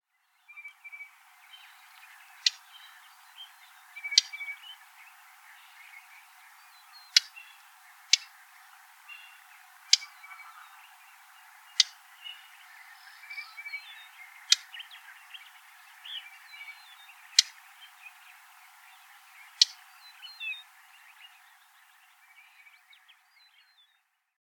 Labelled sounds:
Marsh Warbler (Acrocephalus palustris)
- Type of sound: alarm call
- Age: adult
- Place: JB Marks Local Municipality (near Riastuine AH), Southern DC, North West, South Africa
- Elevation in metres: 1400
- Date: 2021-03-26 06:00
- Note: Calling from thick undergrowth